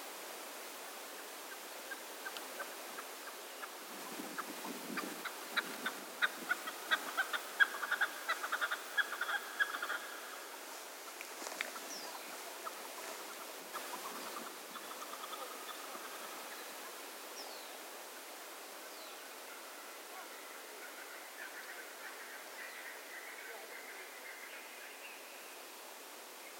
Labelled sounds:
Philby's Partridge (Alectoris philbyi)
- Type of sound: call